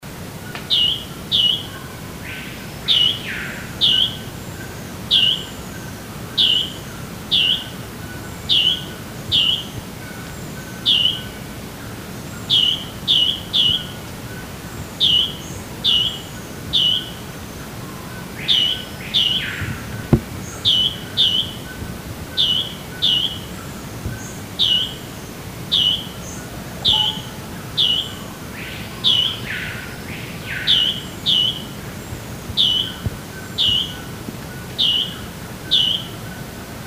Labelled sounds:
Rose-breasted Chat (Granatellus pelzelni)
- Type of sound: call
- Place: Right bank of Rio Teles Pires, Jacareacanga, Para, Brazil
- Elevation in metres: 190
- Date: 2009-06-05 08:45